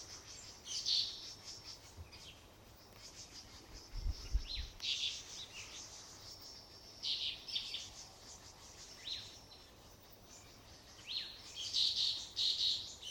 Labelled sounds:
Sultan Tit (Melanochlora sultanea)